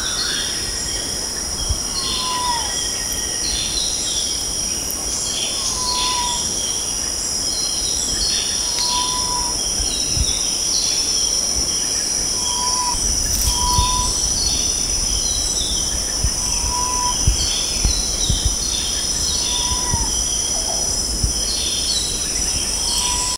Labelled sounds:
Dark-throated Oriole (Oriolus xanthonotus)
- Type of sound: song